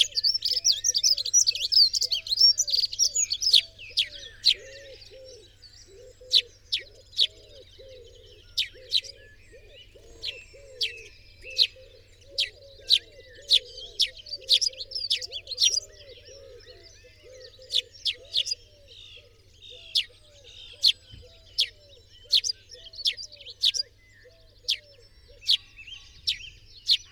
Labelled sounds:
Eurasian Tree Sparrow (Passer montanus)
- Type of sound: call